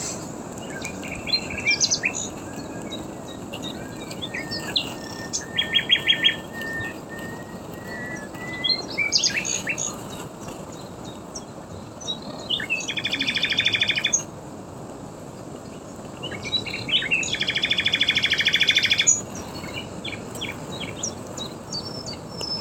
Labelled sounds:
Common Nightingale (Luscinia megarhynchos)
- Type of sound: song